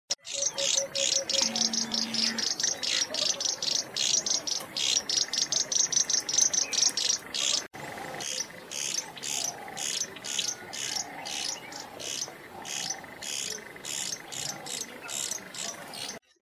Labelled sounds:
White-crested Helmetshrike (Prionops plumatus)
- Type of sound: begging call
- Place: Mushara Bush Camp, Namibia
- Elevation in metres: 1100
- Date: 2016-06-21 07:30
- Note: A juvenile begging food from an adult